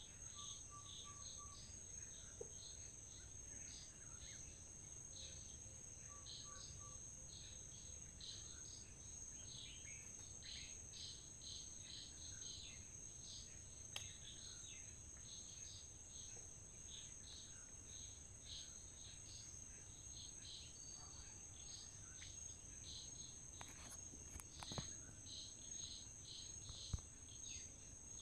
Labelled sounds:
African Pitta (Pitta angolensis)
- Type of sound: call